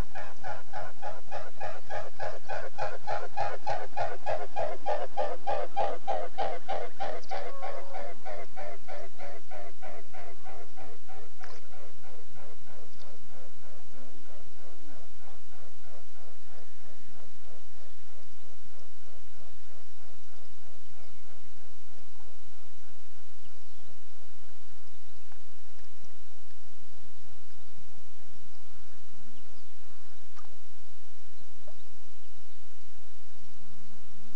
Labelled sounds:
Mute Swan (Cygnus olor)
- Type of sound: wingbeats